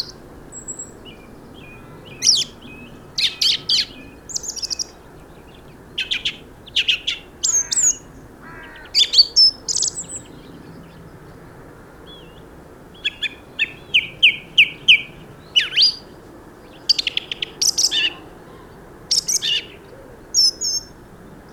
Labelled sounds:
Song Thrush (Turdus philomelos)
- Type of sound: song